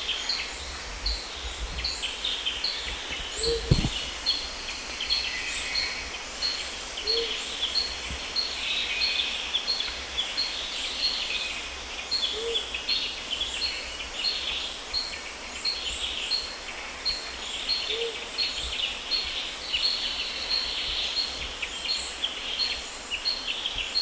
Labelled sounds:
Scaly Ground Roller (Geobiastes squamiger)
- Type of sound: song